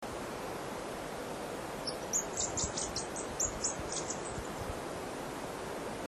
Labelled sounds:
White-tufted Sunbeam (Aglaeactis castelnaudii)
- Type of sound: Song
- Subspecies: castelnaudii
- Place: Manthanay, near Yanahuara, Cuzco, Peru
- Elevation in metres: 4190
- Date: 2006-04-20 11:00